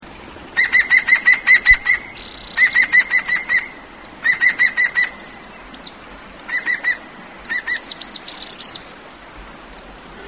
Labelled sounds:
Andean Flicker (Colaptes rupicola)
- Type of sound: Calls when flying off
- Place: Estancia Choro, Serranía Huacayoj, Tarija, Bolivia
- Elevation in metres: 2850
- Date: 1994-11-08 6:00
- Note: I do not know what bird made the 'teet' calls